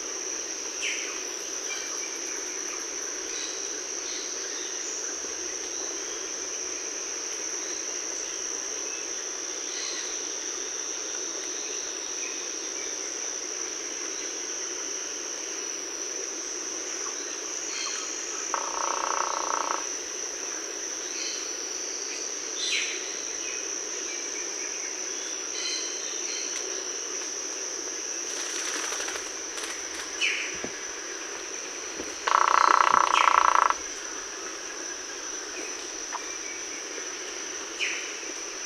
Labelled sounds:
Rufous-headed Woodpecker (Celeus spectabilis)
- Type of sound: drumming